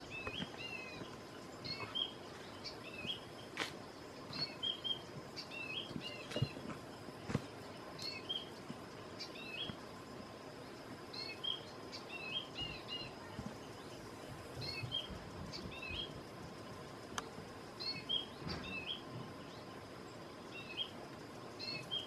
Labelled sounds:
Orange-bellied Euphonia (Euphonia xanthogaster)
- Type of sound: song
- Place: V/Patoyaco San Francisco, Putumayo, Colombia
- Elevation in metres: 1800
- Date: 2015-10-30 17:30